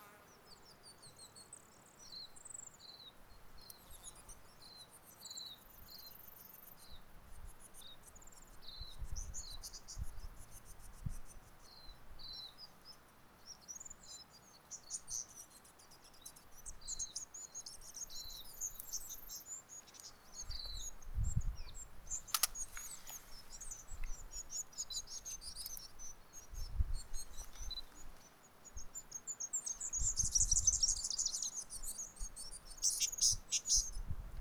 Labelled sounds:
Superb Fairywren (Malurus cyaneus)
- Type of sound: duet, song
- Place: Island Arch Lookout, Australia
- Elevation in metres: 10
- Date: 2024-01-28 15:30